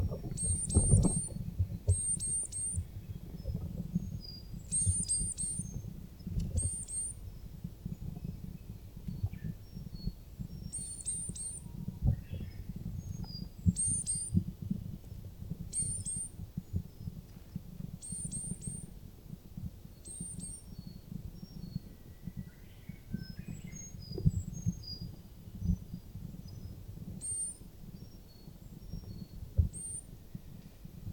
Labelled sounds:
Japanese Tit (Parus minor)
- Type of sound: call
- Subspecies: minor
- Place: Tochigi Prefecture (near Nasu-machi), Tochigi-ken, Japan
- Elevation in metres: 950
- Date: 2017-05-03 09:00